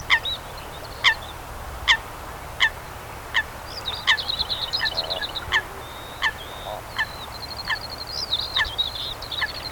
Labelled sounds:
Eurasian Coot (Fulica atra)
- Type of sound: call
- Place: Falsterbo, Nabben, Sweden
- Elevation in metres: 2
- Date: 2010-05-20 06:33